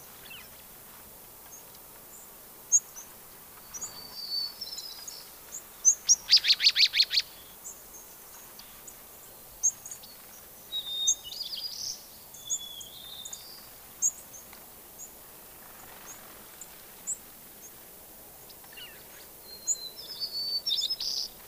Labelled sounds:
White-crowned Sparrow (Zonotrichia leucophrys)